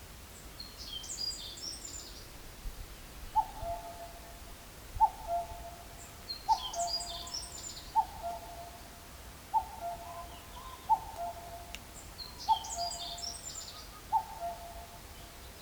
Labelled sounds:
Black-faced Bunting (Emberiza spodocephala)